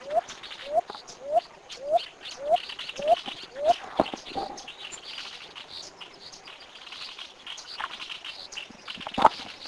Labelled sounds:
Plain-breasted Ground Dove (Columbina minuta)
- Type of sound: song
- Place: Llanos - Hato El Cedral, Venezuela
- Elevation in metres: 50